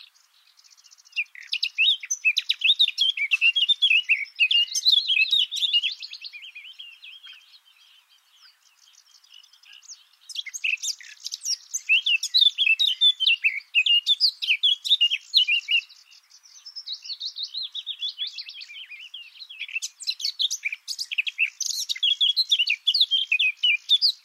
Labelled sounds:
Eurasian Blackcap (Sylvia atricapilla)
- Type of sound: song